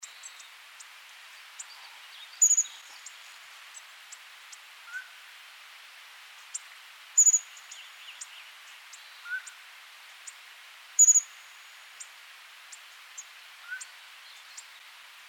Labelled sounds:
American Bushtit (Psaltriparus minimus)
- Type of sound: call
- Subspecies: plumbeus
- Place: Olancha Pass Trail, Inyo, California, United States
- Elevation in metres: 2000
- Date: 1995-05-19
- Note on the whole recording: near intergrade zone of P. m. californicus and P. m. providentialis in Grinnell & Miller; in the field looked like plumbeus group to large degree: "pair; the pale-eyed bird had an especially brown cheek; both had a little brown on the nape but were essentially gray-crowned and very pale"